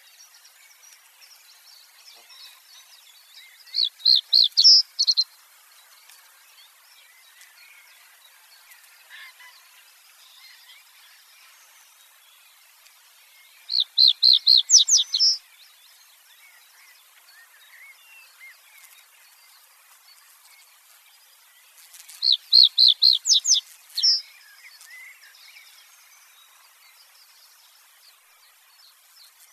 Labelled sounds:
Common Reed Bunting (Emberiza schoeniclus)